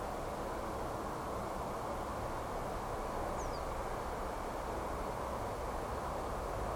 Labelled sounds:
Common Reed Bunting (Emberiza schoeniclus)
- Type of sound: nocturnal flight call
- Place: Premià de Mar, Spain
- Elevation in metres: 0
- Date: 2020-11-03 06:00